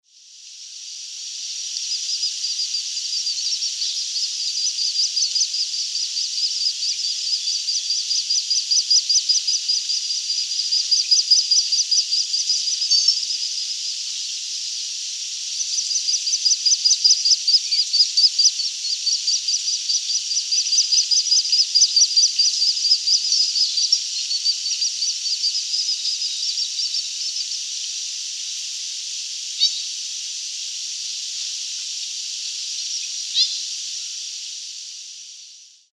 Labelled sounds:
Least Grebe (Tachybaptus dominicus)
- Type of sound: song
- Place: Acambuco, Tartagal, Salta, Argentina
- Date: 2005-03-30